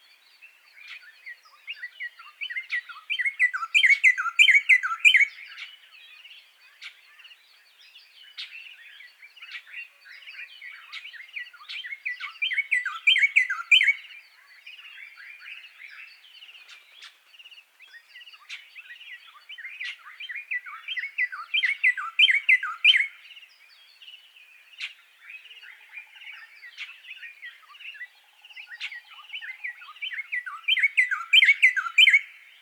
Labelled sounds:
White-browed Robin-Chat (Cossypha heuglini)